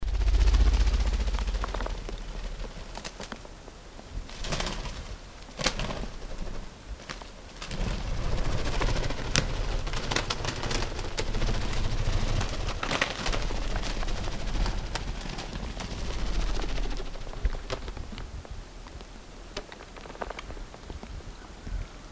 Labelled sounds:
Spruce Grouse (Canachites canadensis)
- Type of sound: Wing noise from two males
- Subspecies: franklinii
- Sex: male
- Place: Two Medicine, GNP, Glacier County, Montana, United States
- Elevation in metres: 1600
- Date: 2017-10-13 15:27
- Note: Recording amplified. Two males, one chasing the other in spruce/fir trees ~10m overhead